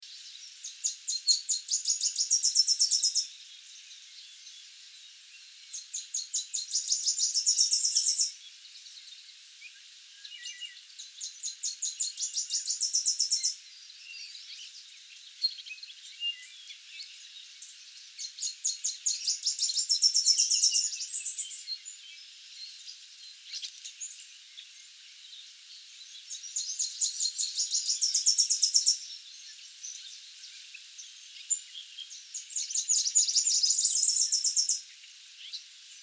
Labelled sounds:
Tennessee Warbler (Leiothlypis peregrina)
- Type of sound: song
- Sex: male
- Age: adult
- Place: Tawas Point State Park (near East Tawas), Iosco County, Michigan, United States
- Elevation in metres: 180
- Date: 2023-05-19 07:08
- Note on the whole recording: migrant; not seen